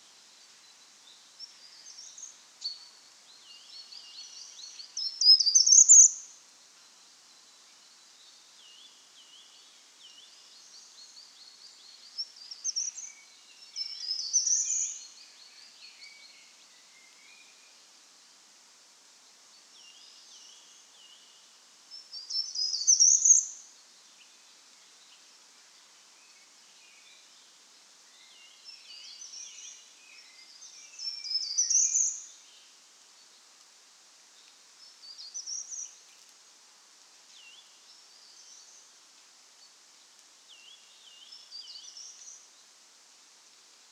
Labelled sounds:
Short-toed Treecreeper (Certhia brachydactyla)
- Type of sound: song